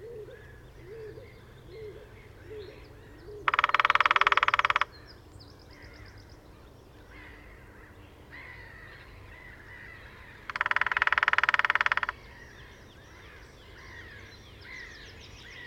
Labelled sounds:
Lesser Spotted Woodpecker (Dryobates minor)